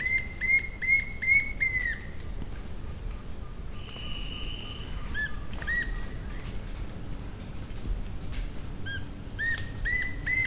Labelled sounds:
Citron-bellied Attila (Attila citriniventris)
- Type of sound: song